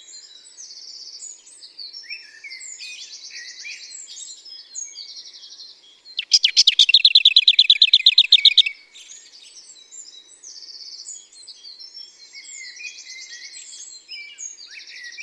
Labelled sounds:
Lesser Whitethroat (Curruca curruca)
- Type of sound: song